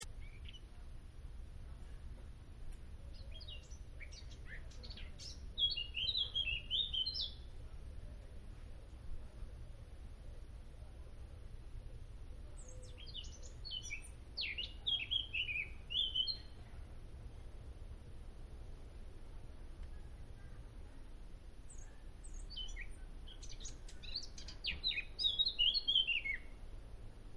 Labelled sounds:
Eurasian Blackcap (Sylvia atricapilla)
- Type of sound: call, song
- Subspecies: pauluccii
- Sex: male
- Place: Narbolia, Provincia di Oristano, Sardegna, Italy
- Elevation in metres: 10
- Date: 2016-07-01 14:00